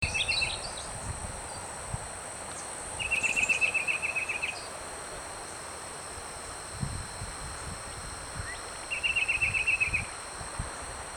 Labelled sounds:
Tufted Titmouse (Baeolophus bicolor)
- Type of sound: song
- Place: Taylor, Williamson County, Texas, United States
- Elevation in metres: 130
- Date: 2019-06-02 09:11
- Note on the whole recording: Original recording, no alterations. Bird singing in pecan tree. Moving around and visible. This form is not accepting my time of 09:11